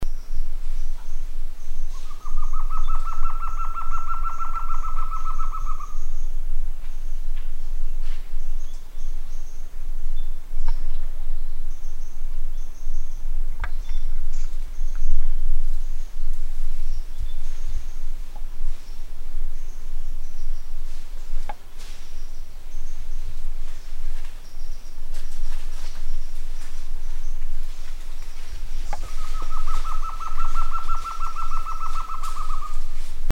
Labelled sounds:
Ward's Trogon (Harpactes wardi)
- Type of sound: song
- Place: Eaglenest Wildlife Sanctuary, Arunachal Pradesh, India
- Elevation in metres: 2550
- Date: 2011-04-18 09:45